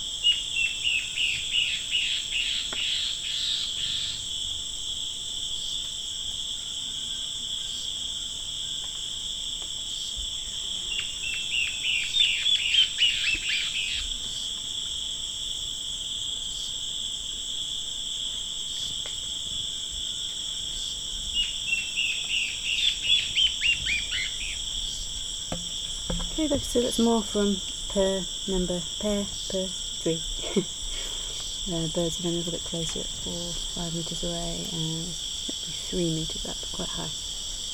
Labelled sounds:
Peruvian Warbling Antbird (Hypocnemis peruviana)
- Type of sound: song